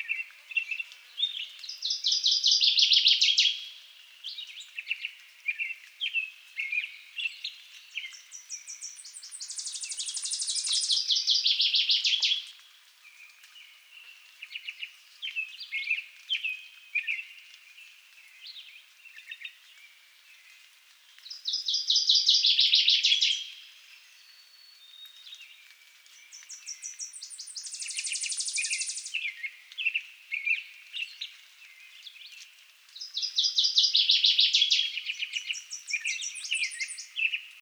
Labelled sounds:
Northern Waterthrush (Parkesia noveboracensis)
- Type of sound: song